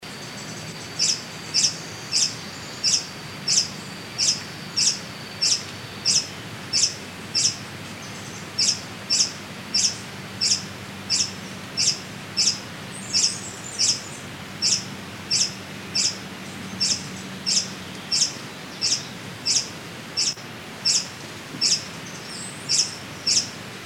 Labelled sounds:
White-whiskered Hermit (Phaethornis yaruqui)
- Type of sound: song
- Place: El Oro: Reserva Buenaventura 9 km WNW Piñas, Ecuador
- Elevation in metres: 500
- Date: 2008-01-18 09:30